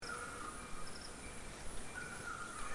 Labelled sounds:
Red-chested Cuckoo (Cuculus solitarius)
- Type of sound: song
- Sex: male
- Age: adult
- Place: Lobeke National Park, park entry, Cameroon
- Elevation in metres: 500
- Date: 2019-03-15 17:00
- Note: Heard on forest interior near a small creek, coming back to the headquarters. Recording distance was 20 meters